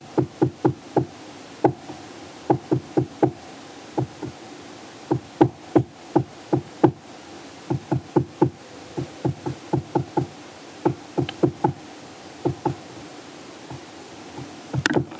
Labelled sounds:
Black Woodpecker (Dryocopus martius)
- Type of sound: drumming
- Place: Augsburg, Bavarian Swabia, Bavaria, Germany
- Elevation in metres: 500
- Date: 2015-11-23 15:00
- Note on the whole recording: part 4 of 7 - 1hour "working with territoral calls[part 4+6] - alarm calls - and flight call[part 7]"----here: "terriotoral call" at: 03:34, 03:43 and 04:08 & "alarm call" at: 03:56, 04:02 and 04:17 part1- XC292491 - part2- XC292492 - part3- XC292493 - part4- XC292495 - part5- XC292494 - part6- XC292496 - part7- XC292498 in mixed forest -- sound was trapped